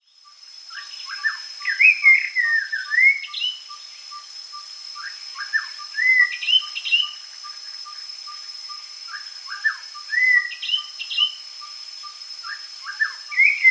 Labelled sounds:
Chorister Robin-Chat (Cossypha dichroa)
- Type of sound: song
- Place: Ndlambe Local Municipality (near Port Alfred), Western District, Eastern Cape, South Africa
- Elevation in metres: 170
- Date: 2022-01-12 07:48
- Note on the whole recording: Singing from dense riverine forest